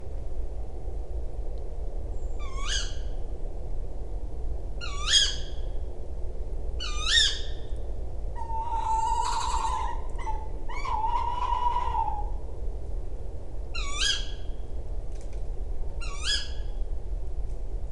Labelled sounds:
Tawny Owl (Strix aluco)
- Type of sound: song
- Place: Bagmere Nature Reserve, Cheshire, United Kingdom
- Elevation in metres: 70
- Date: 2020-03-26 03:00